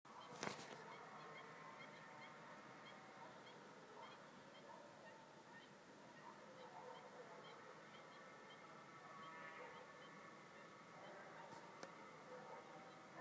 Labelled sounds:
Black-winged Stilt (Himantopus himantopus)
- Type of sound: nocturnal flight call
- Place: Leno, Provincia di Brescia, Lombardia, Italy
- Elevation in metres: 70
- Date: 2018-04-23 01:00